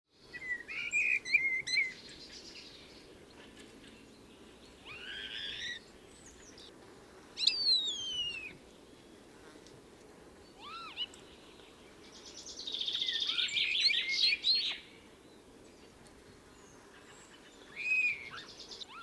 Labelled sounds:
Common Starling (Sturnus vulgaris)
- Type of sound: imitation, song
- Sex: male
- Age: adult
- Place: Helgøya, Ringsaker, Hedmark, Norway
- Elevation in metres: 280
- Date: 2022-04-16 15:06